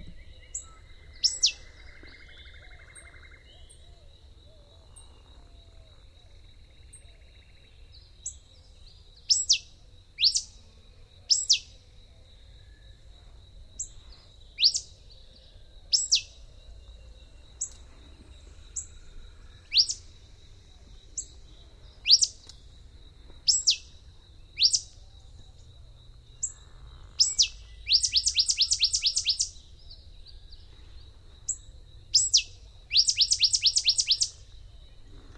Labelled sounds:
Bridled Sparrow (Peucaea mystacalis)
- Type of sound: song